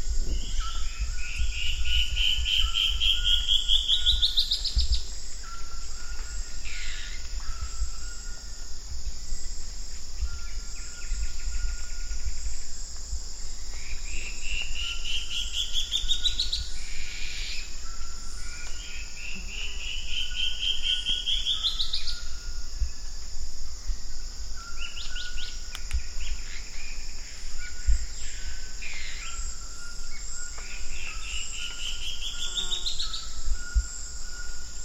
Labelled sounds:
Dusky-throated Antshrike (Thamnomanes ardesiacus)